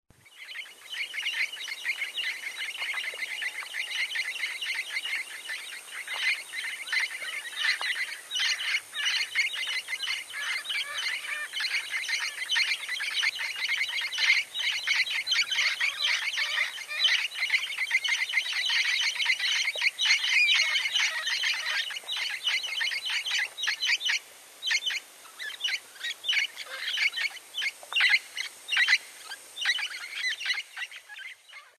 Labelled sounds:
Red-lored Amazon (Amazona autumnalis)
- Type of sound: call
- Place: Bosawas, Nicaragua
- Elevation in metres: 0